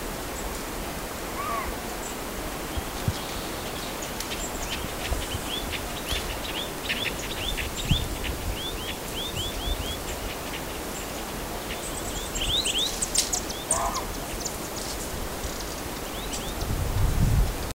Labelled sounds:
Long-tailed Minivet (Pericrocotus ethologus)
- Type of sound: call
- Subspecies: favillaceus
- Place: Jungle Lore Birding Lodge, Pangot, Uttarakhand, India
- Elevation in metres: 2200
- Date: 2011-03-01
- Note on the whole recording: Several birds foraging in bushy trees next to the road, flight calls at the end along with Spot-winged Tit